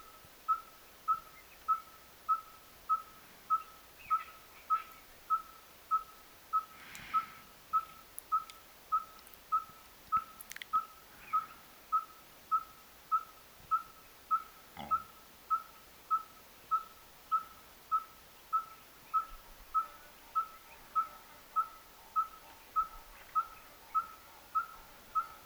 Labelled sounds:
Yellow-fronted Tinkerbird (Pogoniulus chrysoconus)
- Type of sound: call